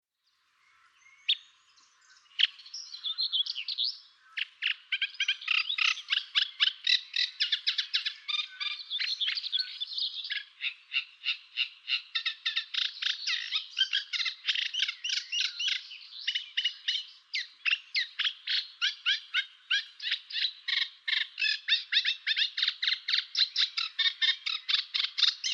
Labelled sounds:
Eurasian Reed Warbler (Acrocephalus scirpaceus)
- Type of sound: song
- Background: (Achtergrond: Grasmus)
- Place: Achterhaven Zeebrugge, West-Vlaanderen, Belgium
- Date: 2007-05-25 09:55